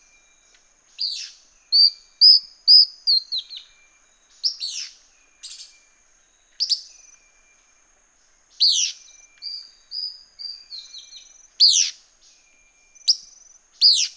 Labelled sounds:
Esmeraldas Antbird (Sipia nigricauda)